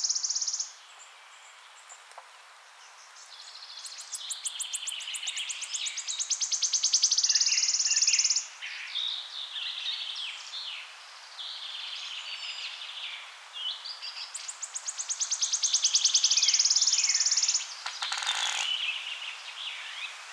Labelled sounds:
Wood Warbler (Phylloscopus sibilatrix)
- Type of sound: song